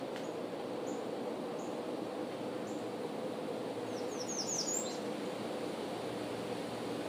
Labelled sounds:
American Redstart (Setophaga ruticilla)
- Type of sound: song
- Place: Dover, Kent County, Delaware, United States
- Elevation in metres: 10
- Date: 2016-05-15 15:00
- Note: Male singing in the woods